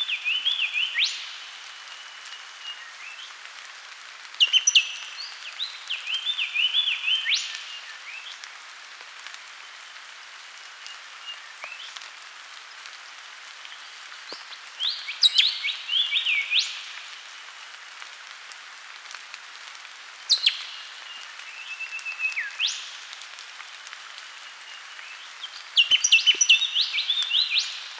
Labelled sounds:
Australian Golden Whistler (Pachycephala pectoralis)
- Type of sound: song